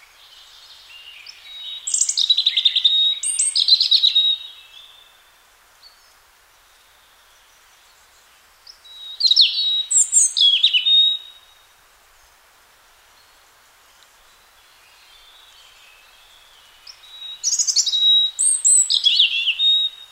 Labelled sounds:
European Robin (Erithacus rubecula)
- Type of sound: song